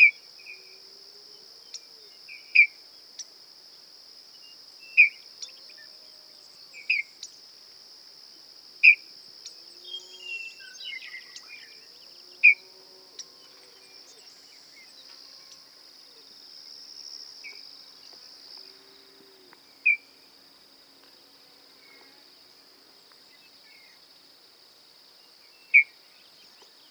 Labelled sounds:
Western Meadowlark (Sturnella neglecta)